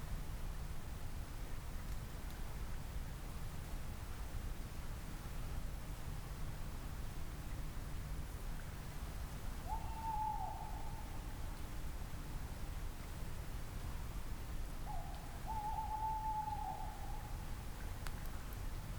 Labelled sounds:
Tawny Owl (Strix aluco)
- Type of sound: song